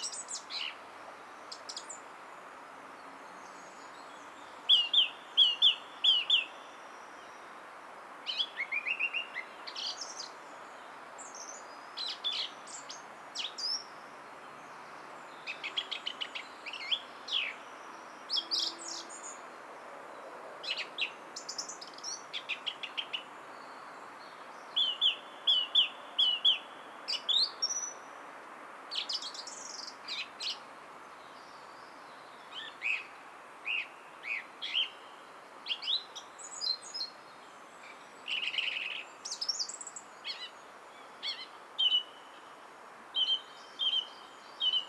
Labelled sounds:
Song Thrush (Turdus philomelos)
- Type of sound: song